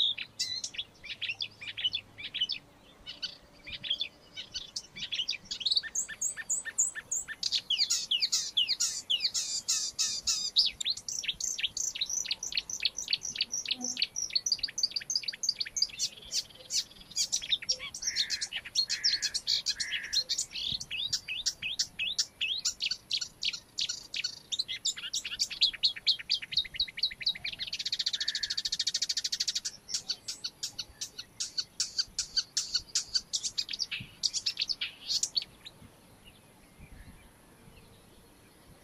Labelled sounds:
Marsh Warbler (Acrocephalus palustris)
- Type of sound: song